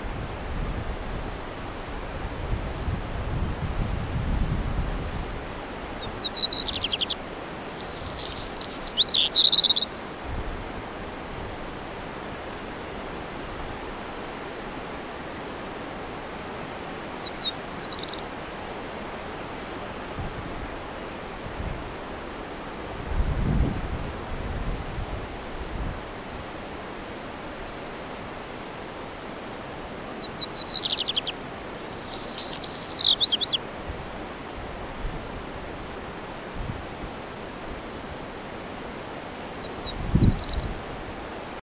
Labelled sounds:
Black Redstart (Phoenicurus ochruros)
- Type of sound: song